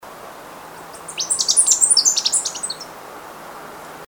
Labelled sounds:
Cinnamon-tailed Sparrow (Peucaea sumichrasti)
- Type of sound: song
- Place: near Tehuantepec, Oaxaca, Mexico
- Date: 2009-03-09